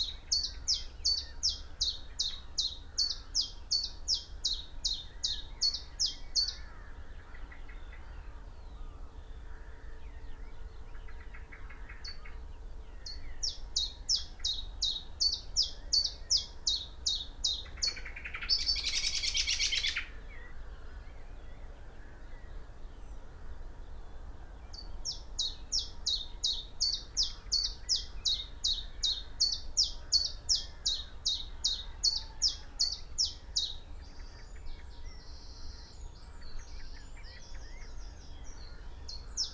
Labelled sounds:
Carrion Crow (Corvus corone)